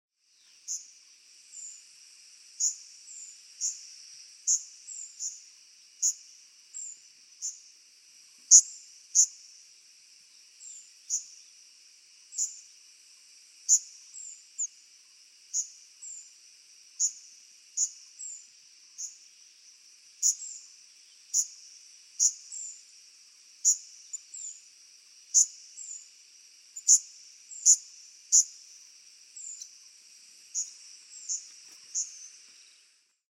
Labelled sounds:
Yellow-vented Flowerpecker (Dicaeum chrysorrheum)
- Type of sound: call
- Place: Base of new road to Fraser's Hill. The Gap, Pahang, Malaysia
- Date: 2014-05-28 09:30